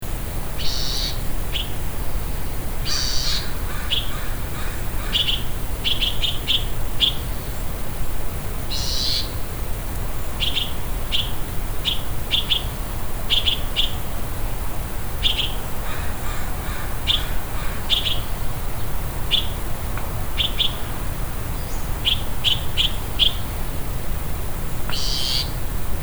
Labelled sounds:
Bewick's Wren (Thryomanes bewickii)
- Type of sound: call
- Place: UBC campus, north shore, Vancouver, BC, Canada
- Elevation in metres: 50
- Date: 2009-07-27 6:15